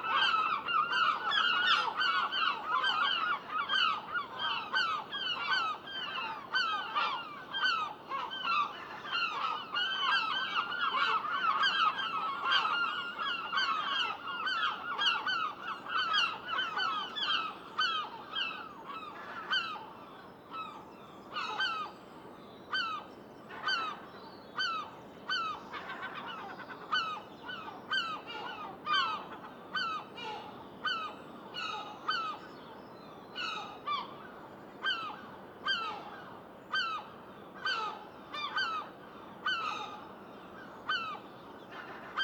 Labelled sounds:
European Herring Gull (Larus argentatus)
- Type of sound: call